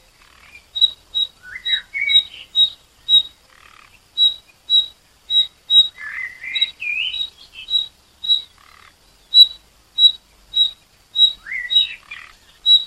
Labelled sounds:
Common Nightingale (Luscinia megarhynchos)
- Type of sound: call